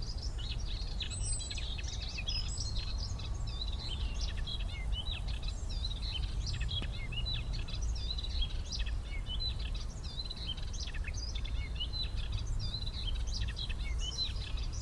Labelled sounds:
Melodious Warbler (Hippolais polyglotta)
- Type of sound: Various songs types